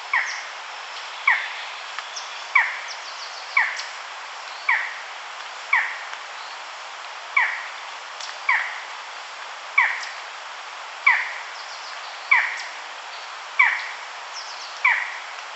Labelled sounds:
Barred Forest Falcon (Micrastur ruficollis)
- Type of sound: song